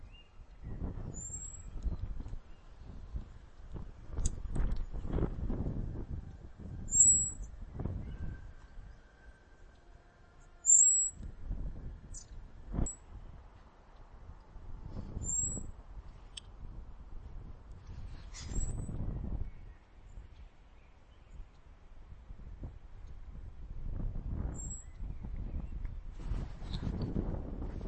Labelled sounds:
Long-tailed Tit (Aegithalos caudatus)
- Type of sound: call
- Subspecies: caudatus
- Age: adult
- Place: Gmina Kęty (near Kęty), Powiat oświęcimski, Małopolskie, Poland
- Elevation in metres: 280
- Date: 2021-05-01 18:35